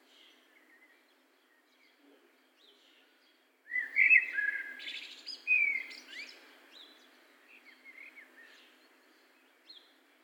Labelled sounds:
Common Blackbird (Turdus merula)